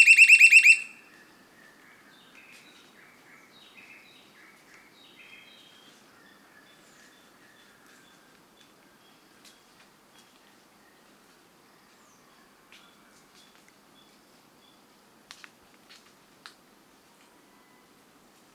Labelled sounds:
Grey-hooded Attila (Attila rufus)